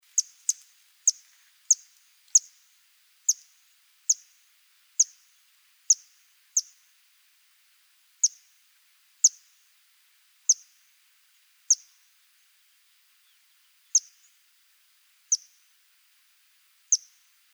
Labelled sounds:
Rivoli's Hummingbird (Eugenes fulgens)
- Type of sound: call
- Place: Portal, Arizona, United States
- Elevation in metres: 1400
- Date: 2013-04-18 17:15
- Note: calls of perched adult male